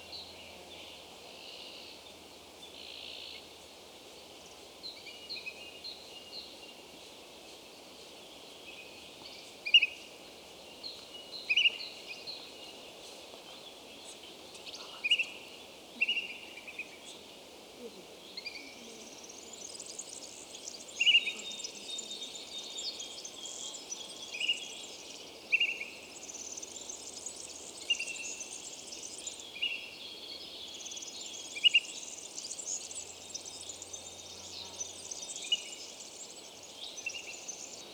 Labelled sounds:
Booted Eagle (Hieraaetus pennatus)